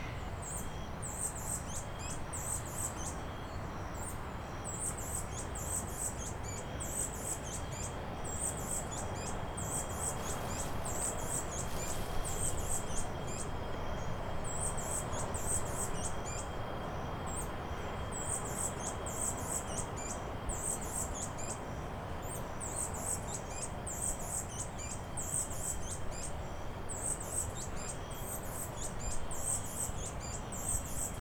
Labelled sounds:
Cinnamon-throated Hermit (Phaethornis nattereri)
- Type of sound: song